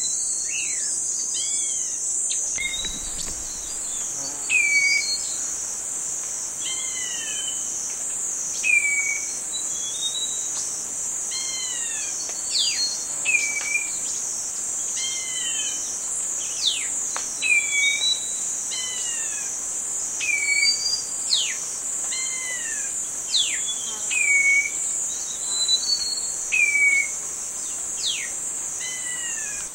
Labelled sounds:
Streaked Wren-Babbler (Gypsophila brevicaudata)